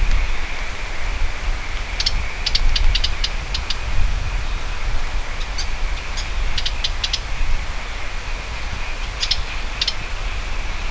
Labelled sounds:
Malagasy Brush Warbler (Nesillas typica)